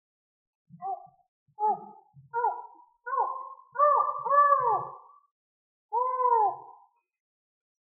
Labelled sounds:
Collared Forest Falcon (Micrastur semitorquatus)
- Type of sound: song
- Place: Monterrey, Monterrey, Nuevo León, Mexico
- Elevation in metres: 650
- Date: 2021-04-16 06:30